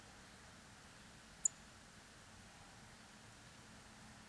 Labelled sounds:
Song Thrush (Turdus philomelos)
- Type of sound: flight call, nocturnal flight call
- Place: Gengenbach, Ortenaukreis, Baden-Württemberg, Germany
- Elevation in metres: 180
- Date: 2019-04-06 22:40